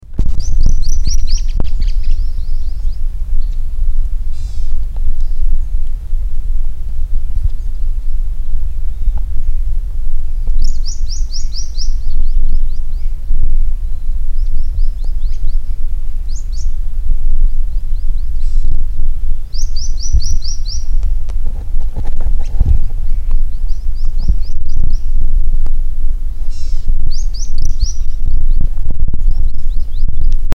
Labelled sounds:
White-browed Gnatcatcher (Polioptila bilineata)
- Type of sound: song
- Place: Bosque de Pómac, north of Chiclayo, Lambayeque, Peru
- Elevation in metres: 200
- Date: 2007-10-23 7:30
- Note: Also one in the background. The harsh call is the call of the Gnatcatcher